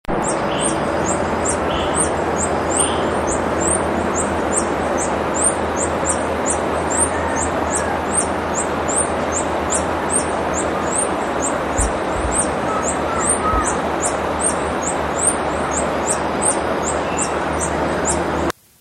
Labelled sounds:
Grey-chinned Hermit (Phaethornis griseogularis)
- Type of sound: song
- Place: below Abra Patricia, Peru
- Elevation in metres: 1300
- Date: 2003-12-14